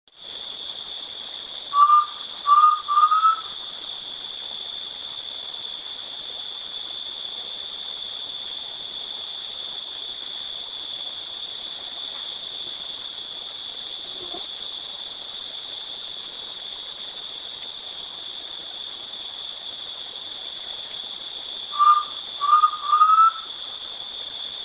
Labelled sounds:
Undulated Tinamou (Crypturellus undulatus)
- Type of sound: song
- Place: ESEC Serra das Araras, Porto Estrela/MT, Brazil
- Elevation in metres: 218
- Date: 2008-11-15 06:18
- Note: Riparian Forest